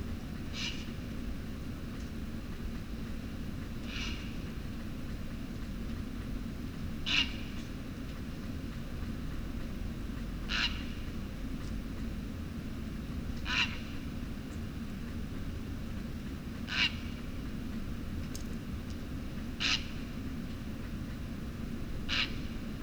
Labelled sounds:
Purple Heron (Ardea purpurea)
- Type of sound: nocturnal flight call